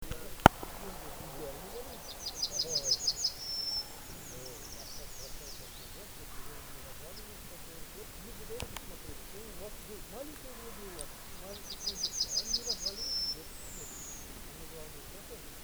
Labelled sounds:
Yellowhammer (Emberiza citrinella)
- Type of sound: call, song
- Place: Kilemarskiy rayon, Respublika Mariy El, Russian Federation
- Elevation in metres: 100
- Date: 2016-04-02 07:30